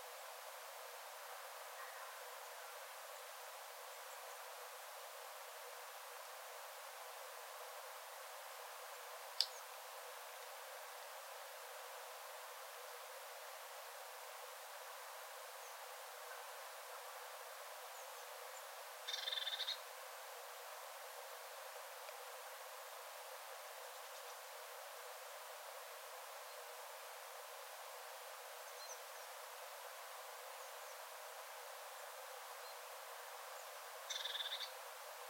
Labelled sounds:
Marsh Tit (Poecile palustris)
- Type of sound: call